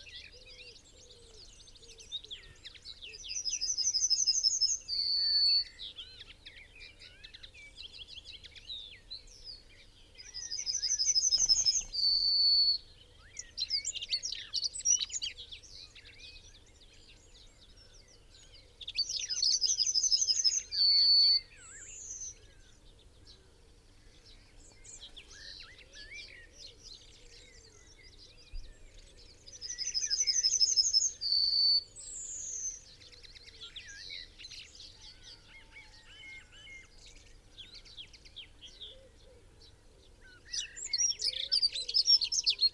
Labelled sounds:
Yellowhammer (Emberiza citrinella)
- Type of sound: song